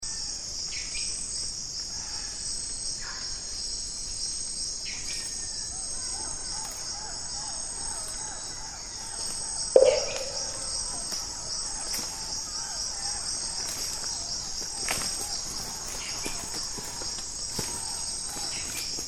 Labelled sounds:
Red-necked Woodpecker (Campephilus rubricollis)
- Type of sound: drumming
- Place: Orellana, Ecuador
- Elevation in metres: 240
- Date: 2012-12-20 08:30